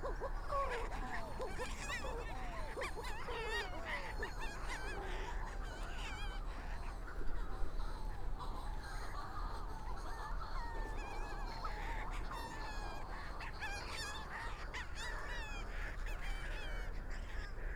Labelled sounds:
Manx Shearwater (Puffinus puffinus)
- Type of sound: call